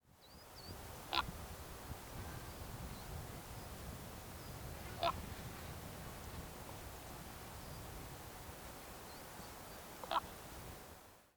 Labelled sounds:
Northern Raven (Corvus corax)
- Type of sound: flight call
- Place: Gäfner Höhe, Laterns, Vorarlberg, Austria
- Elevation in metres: 1800
- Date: 2021-10-20 11:10